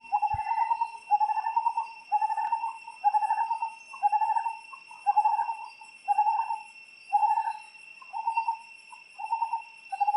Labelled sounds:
Lineated Barbet (Psilopogon lineatus)
- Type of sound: song
- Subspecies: hodgsoni
- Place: Ta Prom temple, Angkor Wat, Siem Reap, Cambodia
- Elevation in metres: 30
- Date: 2023-12-27 15:30
- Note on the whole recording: Start of series not recorded